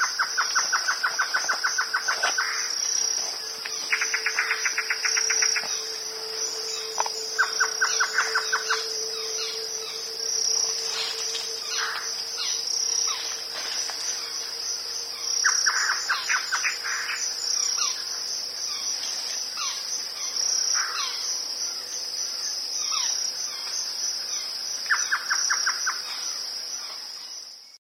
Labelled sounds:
Northern Slaty Antshrike (Thamnophilus punctatus)
- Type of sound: call